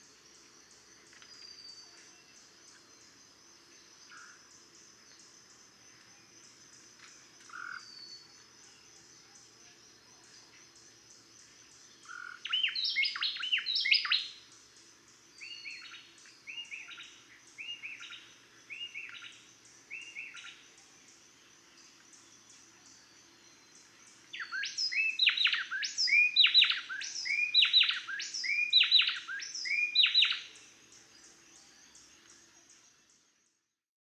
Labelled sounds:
Bay Wren (Cantorchilus nigricapillus)
- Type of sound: song